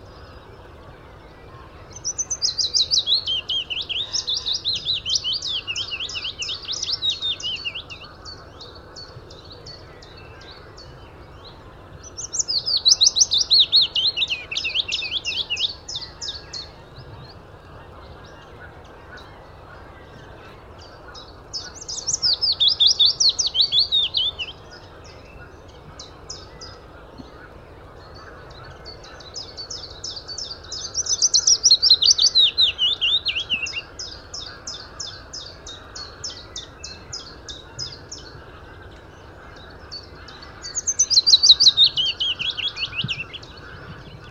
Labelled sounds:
Willow Warbler (Phylloscopus trochilus)
- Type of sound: song